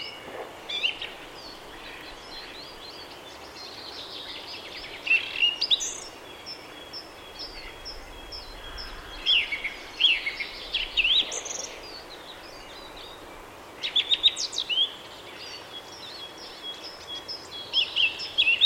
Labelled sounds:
Song Thrush (Turdus philomelos)
- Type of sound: song